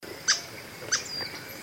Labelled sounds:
Black-and-cinnamon Fantail (Rhipidura nigrocinnamomea)
- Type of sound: call
- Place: New Bataan, Compostela Valley, Davao Region, Philippines
- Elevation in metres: 1100
- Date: 2016-03-27 16:30